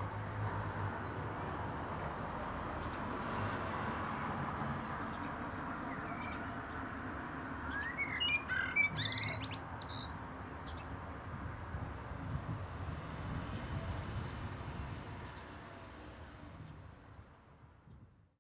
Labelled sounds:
Common Blackbird (Turdus merula)
- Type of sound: song